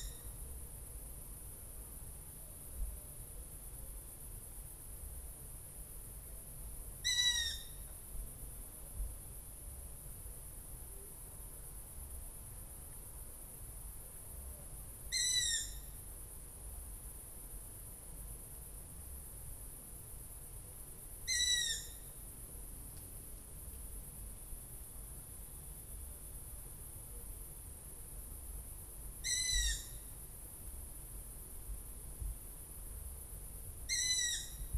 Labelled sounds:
Long-eared Owl (Asio otus)
- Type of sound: begging call